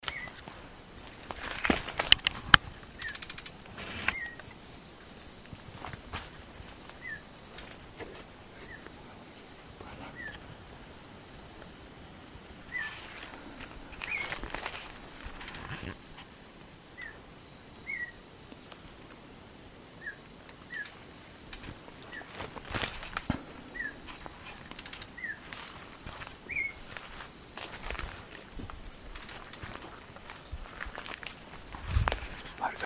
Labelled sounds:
Star-chested Treerunner (Margarornis stellatus)
- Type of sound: song
- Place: Reserva Natural Mesenia - Paramillo, Colombia
- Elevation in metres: 2300
- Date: 2012-02-18 09:56